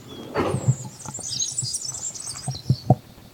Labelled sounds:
European Serin (Serinus serinus)
- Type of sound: song
- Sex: male
- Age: adult
- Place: Creys-Mépieu, Isère, Auvergne-Rhône-Alpes, France
- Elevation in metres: 260
- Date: 2021-03-19 08:00